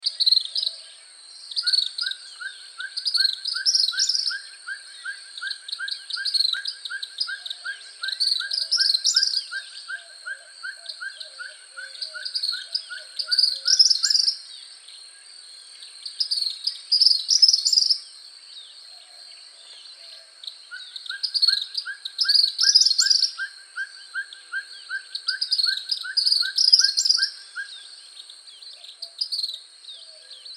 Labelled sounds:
Tropical Kingbird (Tyrannus melancholicus)
- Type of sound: dawn song
- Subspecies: satrapa
- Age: adult
- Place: Las Cabras, Álamos, Sonora, Mexico
- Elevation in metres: 300
- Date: 2019-07-24 05:15